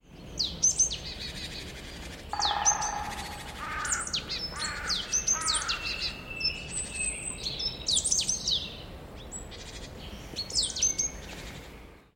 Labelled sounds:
Hooded Crow (Corvus cornix)
- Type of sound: call
- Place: Berlin, Berlin, Germany
- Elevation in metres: 70
- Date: 2010-04-20 00:00